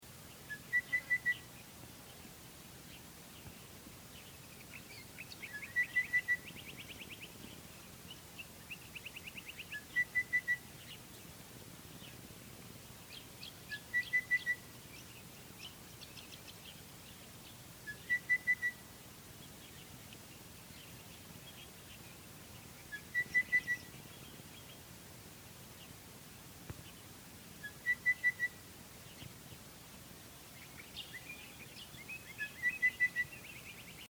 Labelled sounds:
Red-browed Pardalote (Pardalotus rubricatus)
- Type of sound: song
- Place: Waterbank, Western Australia, Australia
- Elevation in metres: 110
- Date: 2013-04-13 11:14